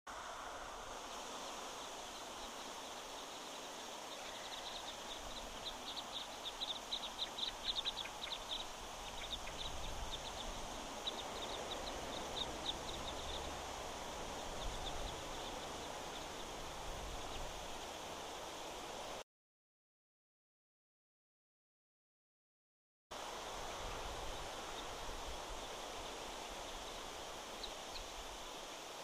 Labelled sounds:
Red Crossbill (Loxia curvirostra)
- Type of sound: call, flight call, song
- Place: refugio de la serpiente, estepa, Sevilla, Andalucía, Spain
- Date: 2015-07-17